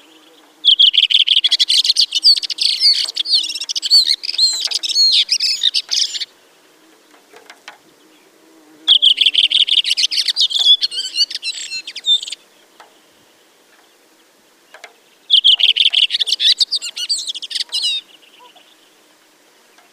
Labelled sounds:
Redwing (Turdus iliacus)
- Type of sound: song